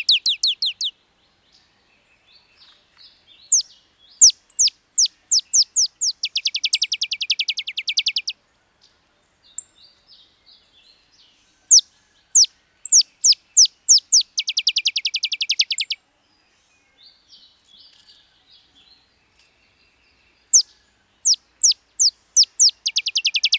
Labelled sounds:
Olive Sparrow (Arremonops rufivirgatus)
- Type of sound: song